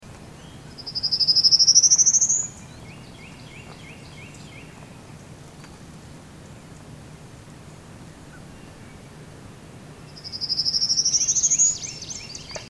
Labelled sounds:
Prairie Warbler (Setophaga discolor)
- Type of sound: song
- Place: EastPark Industrial Park, Greenup County, Kentucky, United States
- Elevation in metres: 260
- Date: 2014-05-11 11:27
- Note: short recording, just two songs captured using Tascam DR05 handheld recorder with internal mics